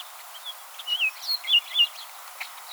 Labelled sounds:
Orchard Oriole (Icterus spurius)
- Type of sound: song
- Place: Privanzas Los Mochis Ahome, Sinaloa, Mexico
- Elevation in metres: 10
- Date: 2019-08-05 07:30
- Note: grabado con celular moto G5 plus app Recforge II y bowl de alumninio